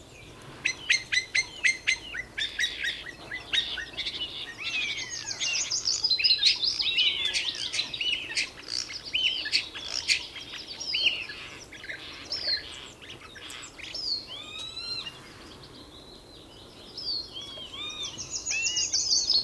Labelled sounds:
Common Starling (Sturnus vulgaris)
- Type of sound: imitation, song
- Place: Helgøya, Ringsaker, Hedmark, Norway
- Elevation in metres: 280
- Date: 2023-05-18 12:34